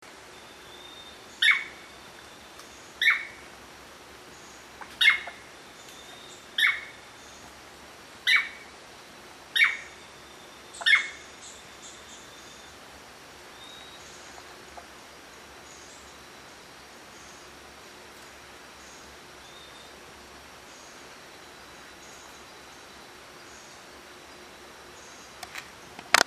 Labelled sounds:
Blue Manakin (Chiroxiphia caudata)
- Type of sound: call
- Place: Borebi, São Paulo, Brazil
- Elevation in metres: 700
- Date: 2013-05-07 10:30